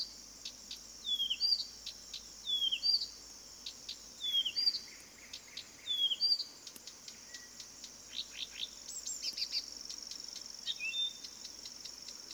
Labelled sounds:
Blyth's Reed Warbler (Acrocephalus dumetorum)
- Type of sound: song